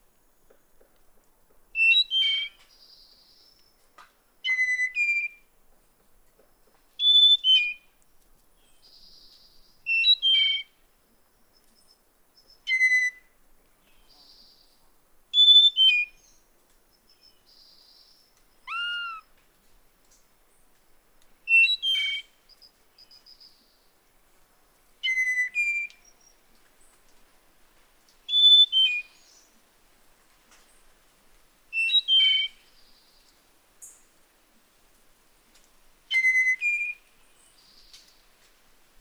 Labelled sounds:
Speckled Nightingale-Thrush (Catharus maculatus)
- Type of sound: song